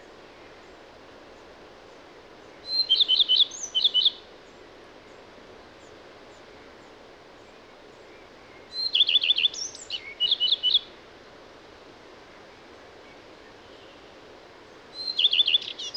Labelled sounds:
Common Redstart (Phoenicurus phoenicurus)
- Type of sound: song